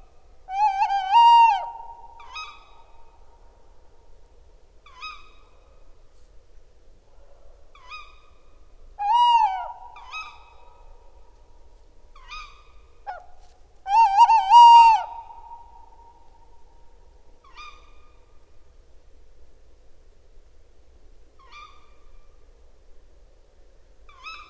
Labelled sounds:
Tawny Owl (Strix aluco)